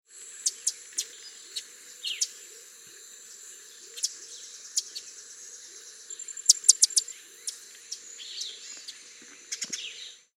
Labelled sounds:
Golden-hooded Tanager (Stilpnia larvata)
- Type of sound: call
- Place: Esquinas lodge, Piedras Blancas NP, Puntarenas, Costa Rica
- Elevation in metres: 100
- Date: 2010-03-19 17:20